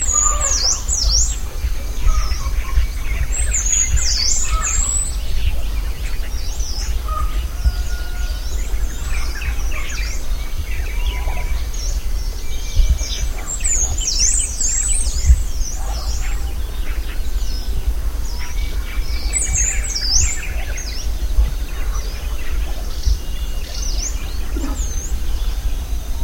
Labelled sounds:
Yellow-browed Warbler (Phylloscopus inornatus)
- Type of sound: song
- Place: Guangxi province, Yizhou, Beishanzhen, Shanli, China
- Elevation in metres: 240
- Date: 2011-04-17